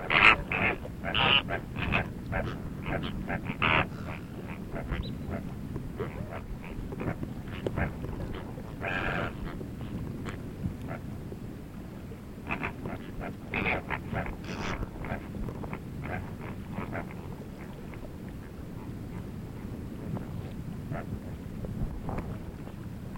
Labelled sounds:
Greater Flamingo (Phoenicopterus roseus)
- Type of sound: call